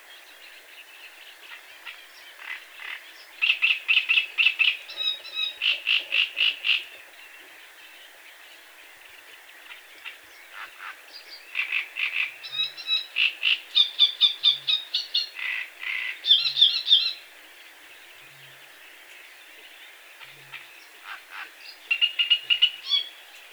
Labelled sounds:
Great Reed Warbler (Acrocephalus arundinaceus)
- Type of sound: song